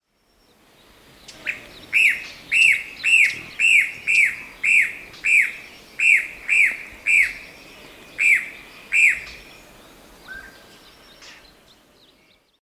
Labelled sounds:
Brown-crested Flycatcher (Myiarchus tyrannulus)
- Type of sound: call
- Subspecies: magister
- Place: Arroyo La Ventana, San Pedro de la Cueva, Sonora, Mexico
- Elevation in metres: 460
- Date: 2022-07-26 10:54